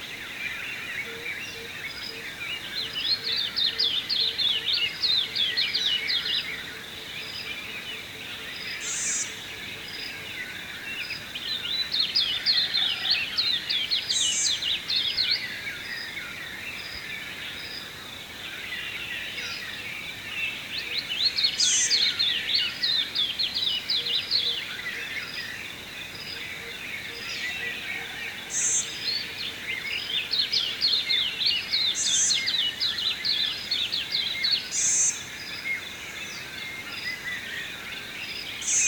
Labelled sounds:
Southern Yellow White-eye (Zosterops anderssoni)